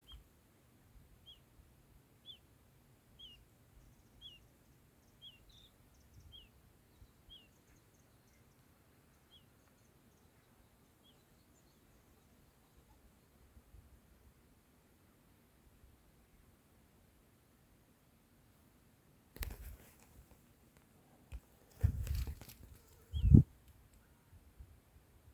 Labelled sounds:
Little Ringed Plover (Charadrius dubius)
- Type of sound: flight call
- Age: juvenile
- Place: Carne, Wexford, County Wexford, Ireland
- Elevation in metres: 0
- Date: 2022-08-26 19:00